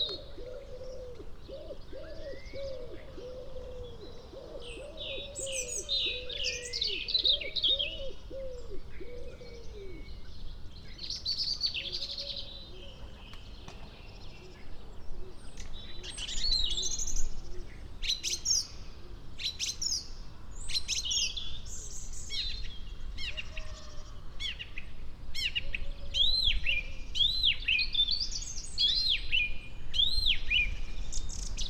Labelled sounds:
European Robin (Erithacus rubecula)
- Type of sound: song